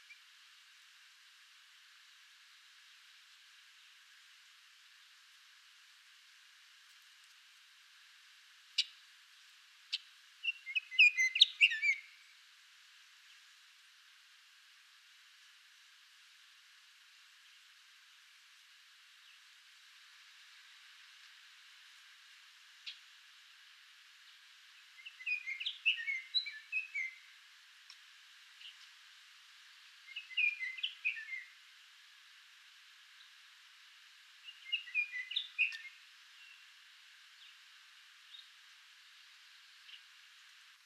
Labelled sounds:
Scott's Oriole (Icterus parisorum)